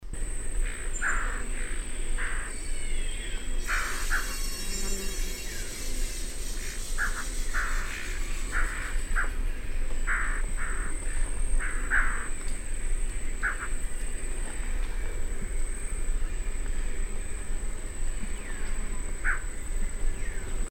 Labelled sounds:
Natterer's Slaty Antshrike (Thamnophilus stictocephalus)
- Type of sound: call
- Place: Cristalino Jungle Lodge, MT, Brazil
- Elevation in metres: 260
- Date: 2003-11-29 09:50